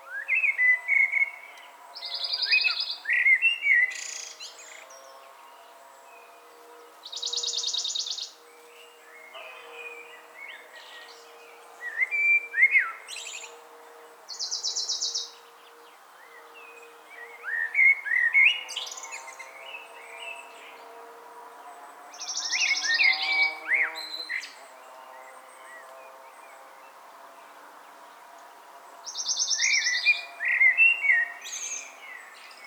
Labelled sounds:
Common Blackbird (Turdus merula)
- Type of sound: song